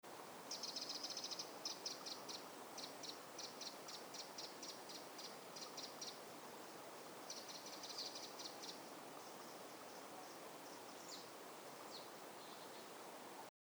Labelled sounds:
Eurasian Wren (Troglodytes troglodytes)
- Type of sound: call
- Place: Bobingen / Schwettinger -in Bayern, Germany
- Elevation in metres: 516
- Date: 2018-11-10